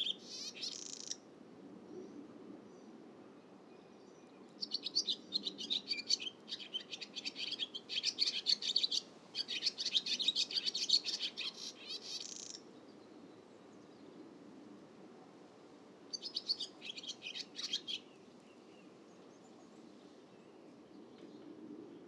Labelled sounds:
Barn Swallow (Hirundo rustica)
- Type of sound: song